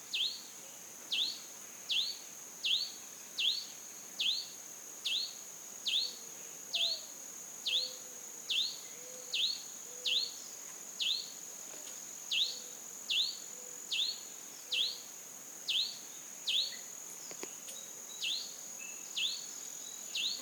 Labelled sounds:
Hutton's Vireo (Vireo huttoni)